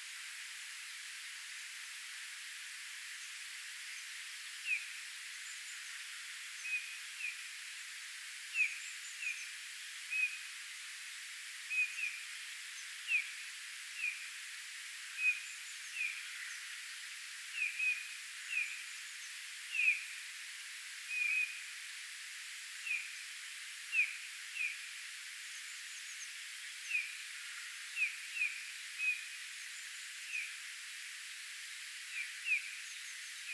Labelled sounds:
Eurasian Bullfinch (Pyrrhula pyrrhula)
- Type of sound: call